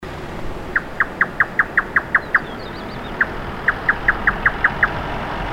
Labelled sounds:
Grey Nightjar (Caprimulgus jotaka)
- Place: Jakar, Bumthang, Bhutan
- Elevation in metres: 2700
- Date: 2019-03-22 17:30
- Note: Seen displaying in the light